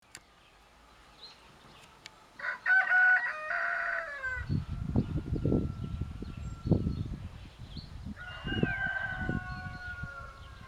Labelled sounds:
Common Starling (Sturnus vulgaris)
- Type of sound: song
- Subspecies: vulgaris
- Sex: male
- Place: Toky, Pidvolochys'kyi district, Ternopil's'ka oblast, Ukraine
- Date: 2018-03-26 10:18